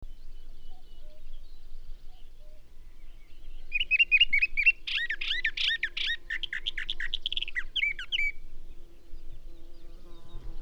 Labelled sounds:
Eastern Orphean Warbler (Curruca crassirostris)
- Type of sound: song
- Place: Kakheti, Georgia
- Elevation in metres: 360
- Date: 2009-06-01 09:30